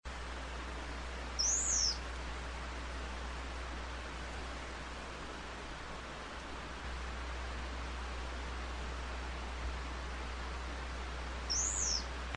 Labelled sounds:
Slaty-backed Chat-Tyrant (Ochthoeca cinnamomeiventris)
- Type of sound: song
- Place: Reserva Tapichalaca, Valladolid, Zamora-Chinchipe, Ecuador
- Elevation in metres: 2300
- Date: 2005-12-19 09:00